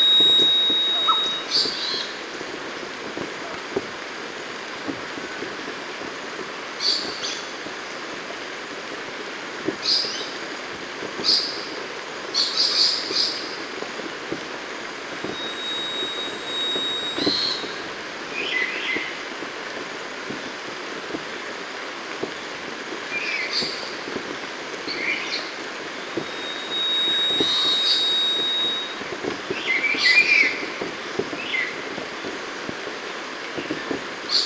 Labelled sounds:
Glossy-mantled Manucode (Manucodia ater)
- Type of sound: song